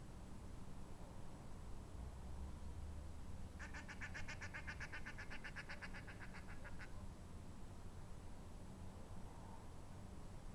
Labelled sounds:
Common Shelduck (Tadorna tadorna)
- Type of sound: call, flight call, nocturnal flight call
- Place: Stiens, Leeuwarden, Friesland, Netherlands
- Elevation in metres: 0
- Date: 2021-11-20 21:46